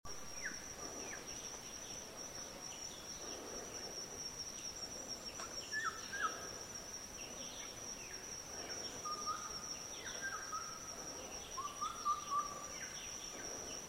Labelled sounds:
Comoros Black Parrot (Coracopsis sibilans)
- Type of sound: call
- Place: Moya, Comoros
- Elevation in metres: 420
- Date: 2014-12-11 16:30
- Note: Faint, calling as they flew over and then landed across the valley. Presumed to be Lesser as quite high-pitched calls and looked relatively small, but certainly a bit different to Madagascar birds